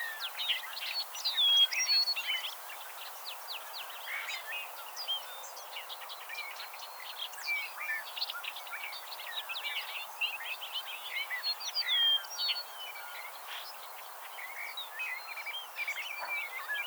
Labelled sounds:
Bobolink (Dolichonyx oryzivorus)
- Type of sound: song
- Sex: male
- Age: adult
- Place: Mike Long's Woods Road, Page County, Virginia, United States
- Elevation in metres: 260
- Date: 2003-05-10 12:20